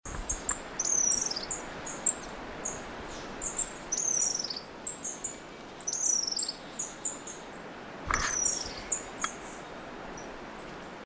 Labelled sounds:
Sooty-capped Bush Tanager (Chlorospingus pileatus)
- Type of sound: call
- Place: Cerro Colorado, Comarca Ngobe-Bugle (formerly Chiriqui province), Panama
- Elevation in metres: 1650
- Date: 2012-01-23
- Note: Much wind noise